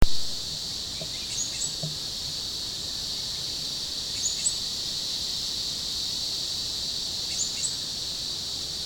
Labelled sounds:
Yellow-breasted Flowerpecker (Prionochilus maculatus)
- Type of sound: call
- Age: adult
- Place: Bokpyin (near Ma Kyone Galet), Kaw Thaung District, Tanintharyi Region, Myanmar
- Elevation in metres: 40
- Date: 2014-02-02 09:30